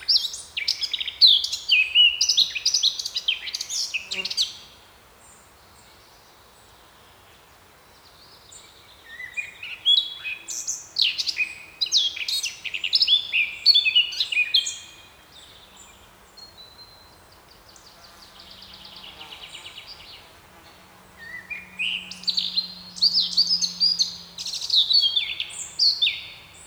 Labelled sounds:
Eurasian Blackcap (Sylvia atricapilla)
- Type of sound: song